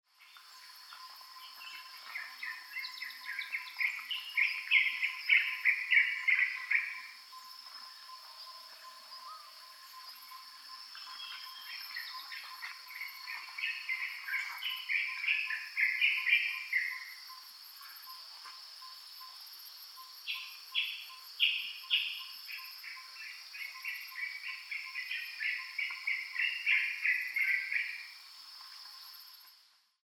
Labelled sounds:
Yellow-whiskered Greenbul (Eurillas latirostris)
- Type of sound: call, song
- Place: Buhoma, Bwindi Impenetrable Forest, Uganda
- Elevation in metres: 1500
- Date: 2015-03-01 10:12